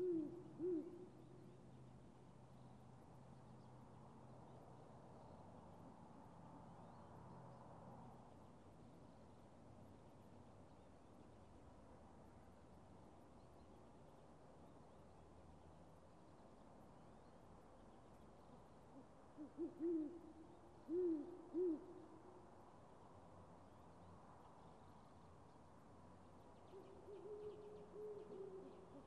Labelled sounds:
Great Horned Owl (Bubo virginianus)
- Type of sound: call